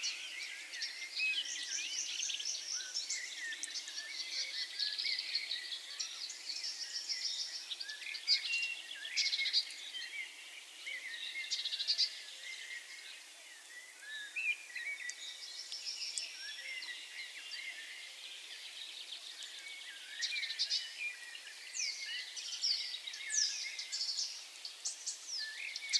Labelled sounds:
Hooded Crow (Corvus cornix)
- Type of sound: call